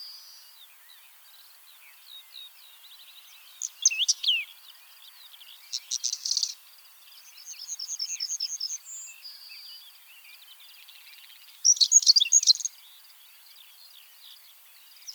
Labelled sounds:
Whinchat (Saxicola rubetra)